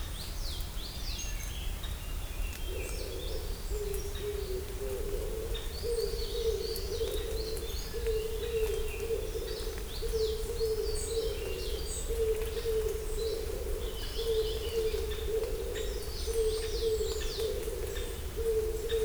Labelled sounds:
Oriental Turtle Dove (Streptopelia orientalis)
- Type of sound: song